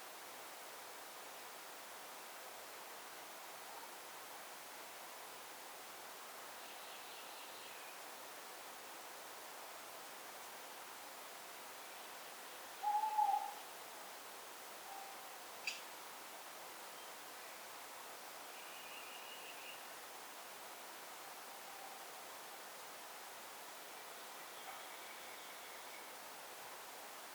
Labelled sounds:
Tawny Owl (Strix aluco)